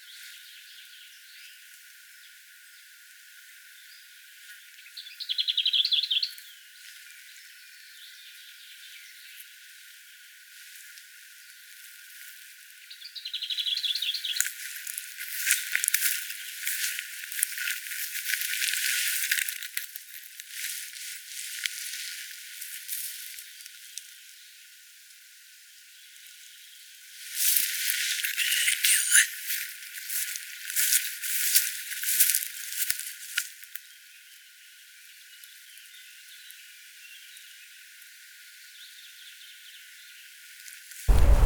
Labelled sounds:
Lesser Whitethroat (Curruca curruca)
- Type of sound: song